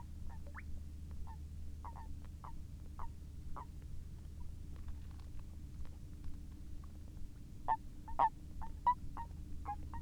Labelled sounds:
Common Toad (Bufo bufo)
- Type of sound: advertisement call